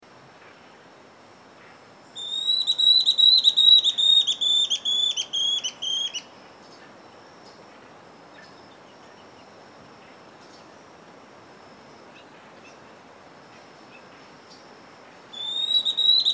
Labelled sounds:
Spotted Antbird (Hylophylax naevioides)
- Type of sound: song
- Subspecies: capnitis
- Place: Arenal Volcano NP (Peninsula sector), Alajuela, Costa Rica
- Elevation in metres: 600
- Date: 2019-02-03